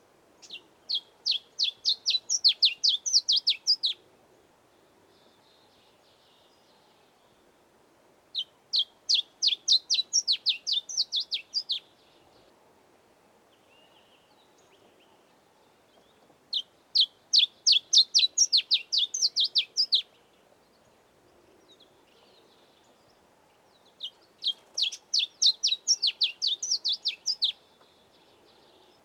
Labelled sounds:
Cape Bunting (Emberiza capensis)
- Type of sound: song
- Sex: male
- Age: adult
- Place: Makana Local Municipality (near Makhanda), Western District, Eastern Cape, South Africa
- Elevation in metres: 180
- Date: 2021-07-28 11:00
- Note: Bunting heard singing from bushes in late winter on a calm, warm morning